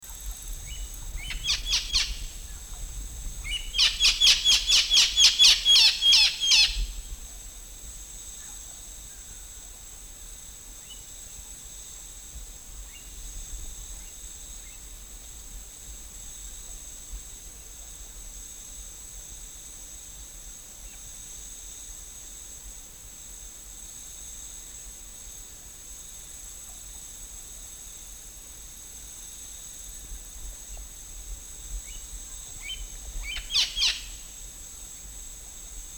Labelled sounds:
Red-fan Parrot (Deroptyus accipitrinus)
- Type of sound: call
- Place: Cristalino Jungle Lodge, MT, Brazil
- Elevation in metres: 240
- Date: 2004-05-08
- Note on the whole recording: Previously published on AVoCet as AV10158. Certainty: 100%. ID determined by: seen. GPS: Google Earth. presumably alarm